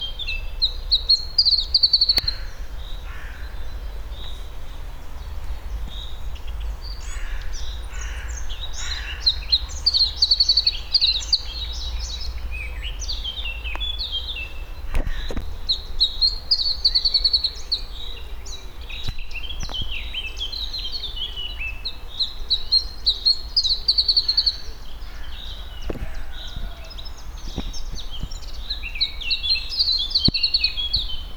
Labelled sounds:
Iberian Chiffchaff (Phylloscopus ibericus)
- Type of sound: song
- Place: Bratislava, Bratislava IV, Bratislavský kraj, Slovakia
- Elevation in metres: 140
- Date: 2021-04-21 6:30